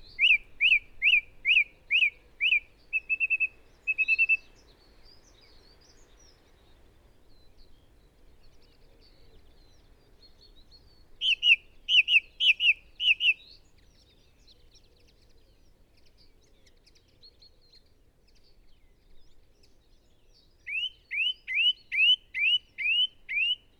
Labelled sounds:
Song Thrush (Turdus philomelos)
- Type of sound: song